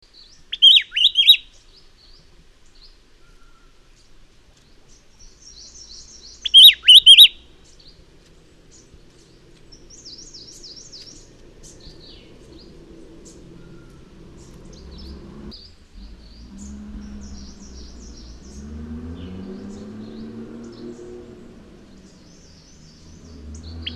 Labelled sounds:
Tawny-breasted Wren-Babbler (Spelaeornis longicaudatus)
- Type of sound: song
- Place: Shillong, Meghalaya, India
- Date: 2006-02-22